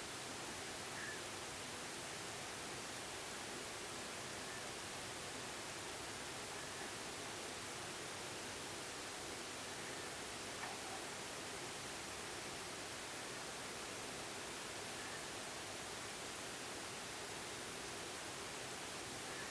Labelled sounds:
Eurasian Coot (Fulica atra)
- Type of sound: nocturnal flight call